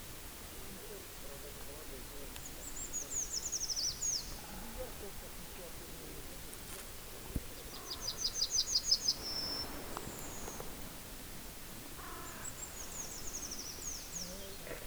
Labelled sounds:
Yellowhammer (Emberiza citrinella)